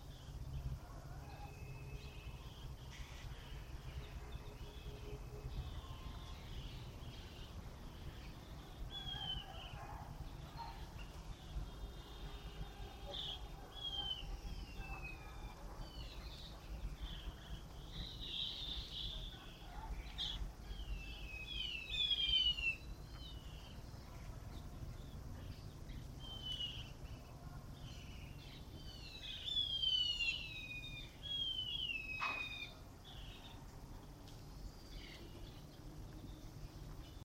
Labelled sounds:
White-throated Laughingthrush (Pterorhinus albogularis)
- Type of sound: call, flight call, song
- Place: Sigri, Uttarakhand, India
- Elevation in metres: 2200
- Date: 2016-12-15 11:10